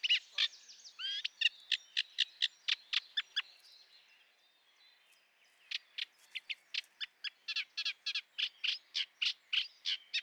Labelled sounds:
Eurasian Reed Warbler (Acrocephalus scirpaceus)
- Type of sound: song